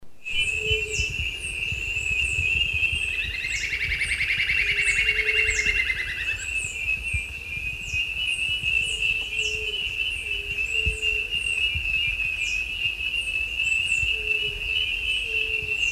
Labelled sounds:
Black-banded Woodcreeper (Dendrocolaptes picumnus)
- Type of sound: song
- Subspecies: seilerni
- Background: Geotrygon linearis (song), Buarremon torquatus (song), Xiphocolaptes promeropirhynchus (song), Scytalopus latebricola (brzk call), Mionectes olivaceus (song), Henicorhina (song), Pyrrhura viridicata (calls)
- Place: Magdalena: San Lorenzo ridge, Sierra Nevada de Santa Marta, Colombia
- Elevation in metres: 2325
- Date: 2007-02-22 06:00
- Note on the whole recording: First 52 s natural, rest after playback. Humid forest. Krabbe (2008) cut 2. Tape reference: A 141-148, -195, -206, -212